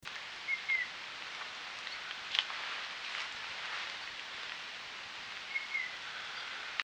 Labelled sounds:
Bolivian Antpitta (Grallaria cochabambae)
- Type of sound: song
- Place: Cotapata Trail (behind the petrol station), La Paz, Bolivia
- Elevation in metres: 3500
- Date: 1991-12-26 08:30